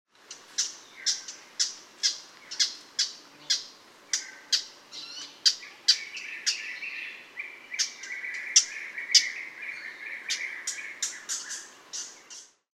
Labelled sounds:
Olive Sunbird (Cyanomitra olivacea)
- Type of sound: call
- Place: Mbulo forest, North-western province, Zambia
- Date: 2019-09-27 07:00